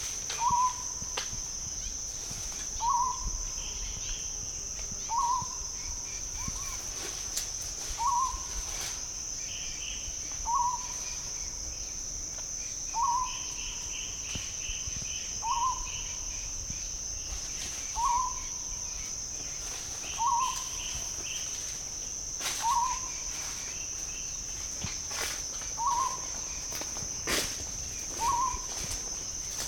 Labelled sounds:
Barred Dove (Geopelia maugeus)
- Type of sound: call
- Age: adult
- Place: Wanggameti National Park, East Sumba, Indonesia
- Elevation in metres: 950
- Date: 2019-08-09 10:00